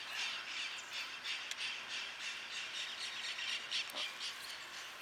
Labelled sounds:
White-fronted Amazon (Amazona albifrons)
- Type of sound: flight call
- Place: Tuxtla Gutiérrez, Chiapas, Mexico
- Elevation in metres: 700
- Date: 2017-10-27 07:30
- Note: Recording high pass filtered